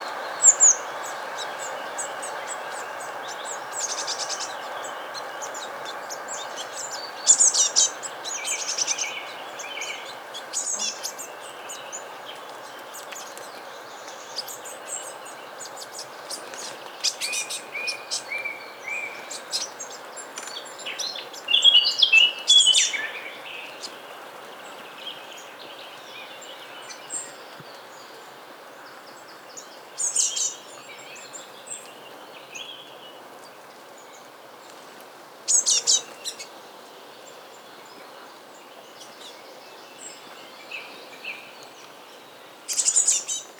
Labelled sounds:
Eurasian Blue Tit (Cyanistes caeruleus)
- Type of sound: begging call
- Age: juvenile
- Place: Augsburg, Lech km: 49, 6, Germany
- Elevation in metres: 500
- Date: 2014-06-14 07:30